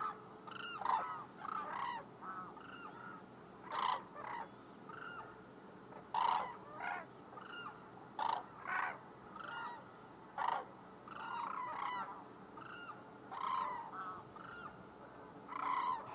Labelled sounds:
Hooded Crane (Grus monacha)
- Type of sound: call